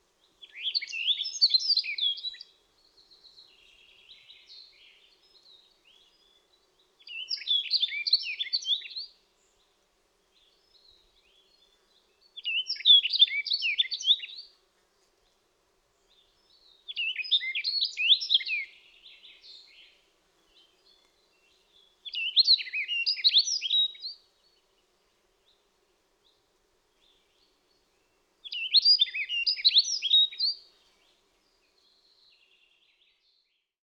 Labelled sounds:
Rustic Bunting (Emberiza rustica)
- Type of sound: song